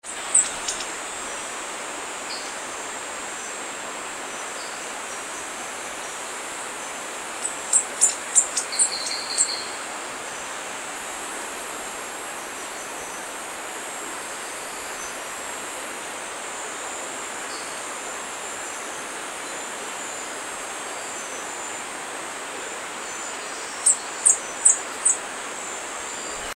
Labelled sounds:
Spectacled Tetraka (Xanthomixis zosterops)
- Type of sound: call
- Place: Chez Arol, Masoala NP, Madagascar
- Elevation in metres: 200
- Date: 2013-12-07 10:30